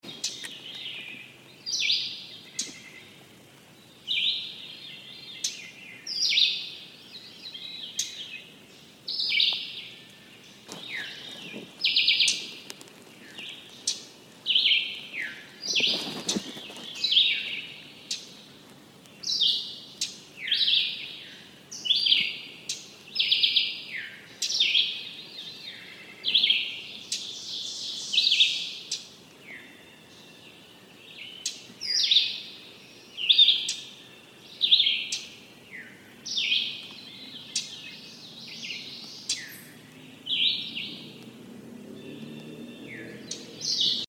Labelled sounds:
Red-eyed Vireo (Vireo olivaceus)
- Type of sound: song
- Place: Caroline (near Brooktondale), Tompkins County, New York, United States
- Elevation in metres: 420
- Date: 2018-06-29 07:30